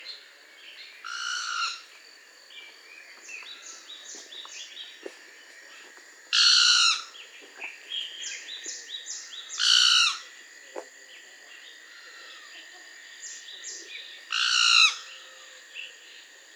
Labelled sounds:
Great Barbet (Psilopogon virens)
- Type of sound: call
- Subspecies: virens
- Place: Pak Sha O, Sai Kung District, New Territories, Hong Kong, China
- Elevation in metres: 70
- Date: 2020-03-30 18:00
- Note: Evergreen broadleaf secondary forest. Normalised, 8dB NR, 12dB HP 500Hz